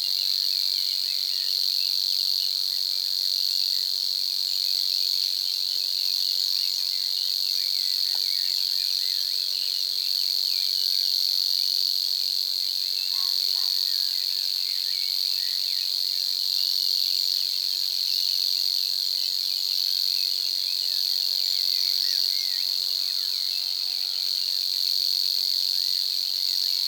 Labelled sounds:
Savi's Warbler (Locustella luscinioides)